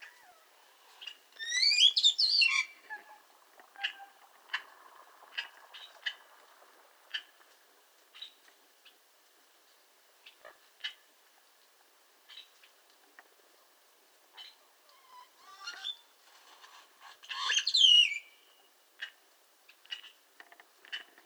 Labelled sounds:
Great-tailed Grackle (Quiscalus mexicanus)